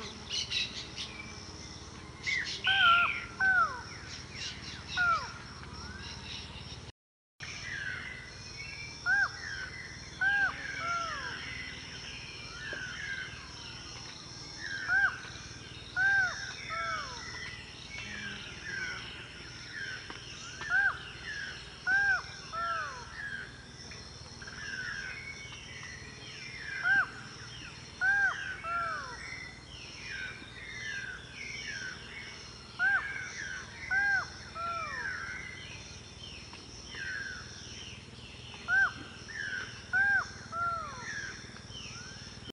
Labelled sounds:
Buckley's Forest Falcon (Micrastur buckleyi)
- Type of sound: song